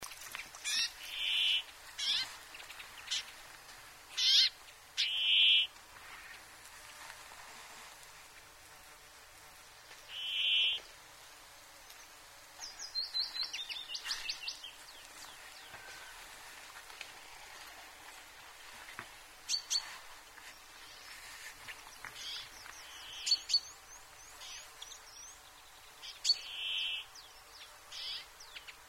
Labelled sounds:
Brambling (Fringilla montifringilla)
- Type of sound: call
- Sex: female, male
- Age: adult
- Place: Chaam, Alphen-Chaam, North Brabant, Netherlands
- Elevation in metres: 10
- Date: 2023-04-09 09:30